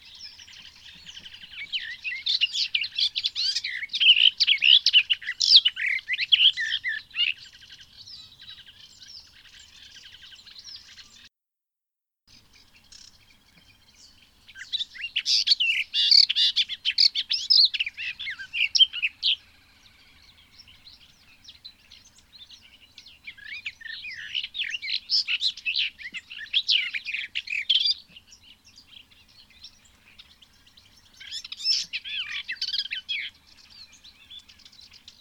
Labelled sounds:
Garden Warbler (Sylvia borin)
- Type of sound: song
- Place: Saint-Vigor-d'Ymonville, Seine-Maritime, Normandie, France
- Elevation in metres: 0
- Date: 2019-05-01 13:00
- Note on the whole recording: Recorded with Tascam DR05 and parabole Wildtroncis. PK20